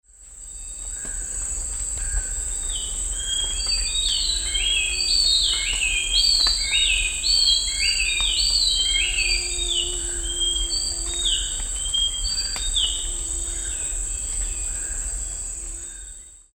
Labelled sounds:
Stripe-throated Wren (Cantorchilus leucopogon)
- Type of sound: duet
- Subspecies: leucopogon
- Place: Esmeraldas: Tsejpi, Río Zapallo, Ecuador
- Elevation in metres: 150
- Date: 1998-07-04